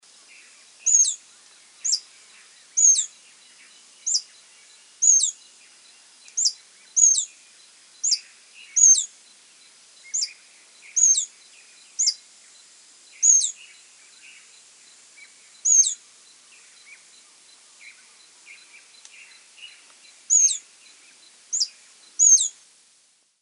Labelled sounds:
Scale-throated Hermit (Phaethornis eurynome)
- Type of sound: song
- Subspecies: eurynome
- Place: Reserva Biológica A. Ruschi, ES, Brazil
- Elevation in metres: 750
- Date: 1998-10-27 17:15